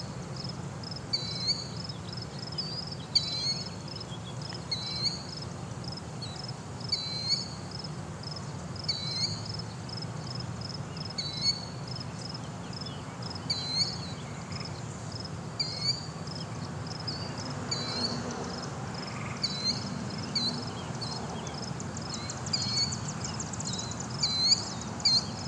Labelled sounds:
Killdeer (Charadrius vociferus)